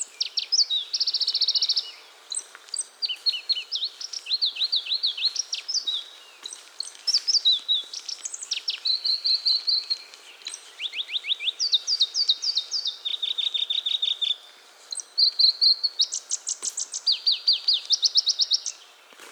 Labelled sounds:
Pallas's Leaf Warbler (Phylloscopus proregulus)
- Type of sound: song